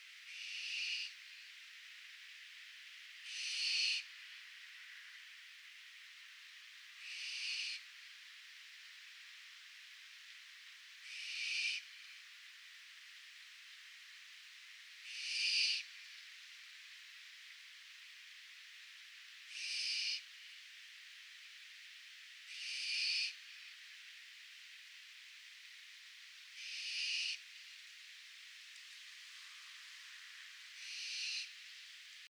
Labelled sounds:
Western Barn Owl (Tyto alba)